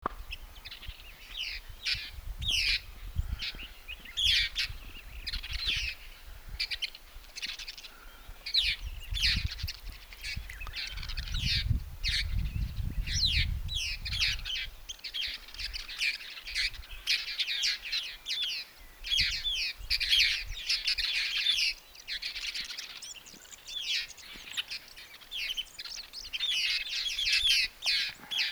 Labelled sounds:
South African Cliff Swallow (Petrochelidon spilodera)
- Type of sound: call
- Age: adult
- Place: Kromelmboogspruit, nr Langberg, Jagersfontein, Free State, South Africa
- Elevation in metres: 1300
- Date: 2021-10-23 08:00